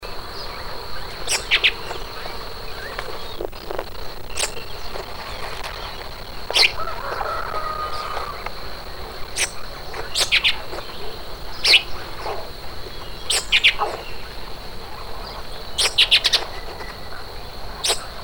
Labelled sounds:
Lemon-rumped Tanager (Ramphocelus icteronotus)
- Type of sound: call
- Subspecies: icteronotus
- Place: Bosque El Roble (Jardin Botanico de la Fundacion Universitaria de Popayan), Sachacoco, Timbio, Popayan, Cauca, Colombia
- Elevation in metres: 1900
- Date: 2000-10-01 06:30